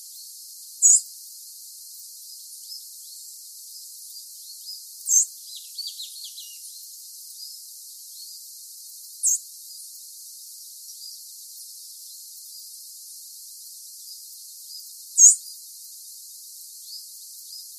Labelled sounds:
Pale-headed Brushfinch (Atlapetes pallidiceps)
- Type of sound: call
- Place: Reserva Yunguilla, Azuay, Ecuador
- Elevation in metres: 1800
- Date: 2014-12-06 08:30